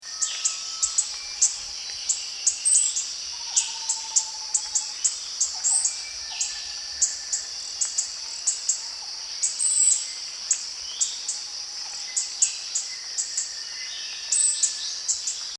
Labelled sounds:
Orange-bellied Flowerpecker (Dicaeum trigonostigma)
- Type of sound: call, song
- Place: Danum Valley, Sabah, Borneo, Malaysia
- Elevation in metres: 240